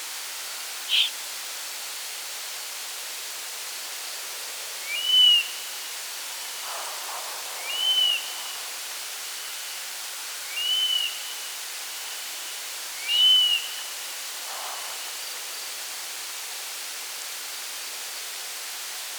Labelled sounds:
Eurasian Stone-curlew (Burhinus oedicnemus)